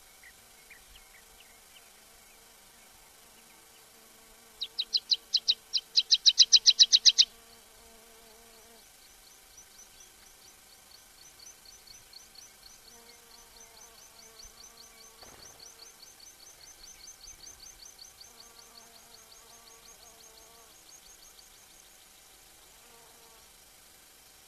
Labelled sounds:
Meadow Pipit (Anthus pratensis)
- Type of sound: song